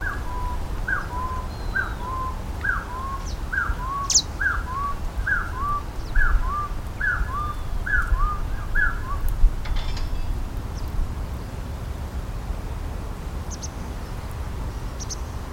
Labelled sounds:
Taiwan Partridge (Arborophila crudigularis)
- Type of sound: song
- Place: 田寮洋, New Taipei City, Taiwan
- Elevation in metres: 10
- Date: 2023-03-05 10:02